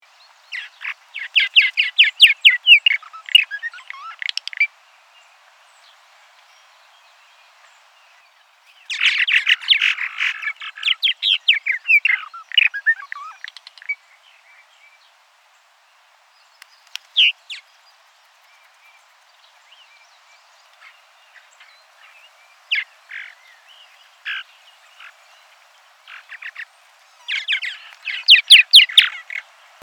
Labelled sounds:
Purple Martin (Progne subis)
- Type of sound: call, song
- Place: Headquarters, White River NWR, Arkansas Co., Arkansas, United States
- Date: 2009-04-27 10:00
- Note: the more musical/bubbly phrases are male song, the rest mostly male call